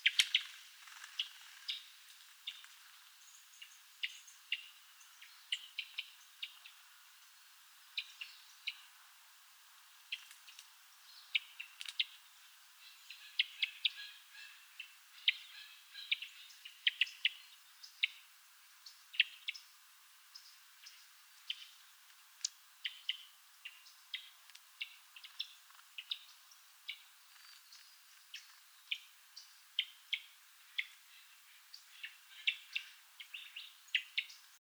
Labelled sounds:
Hermit Thrush (Catharus guttatus)
- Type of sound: call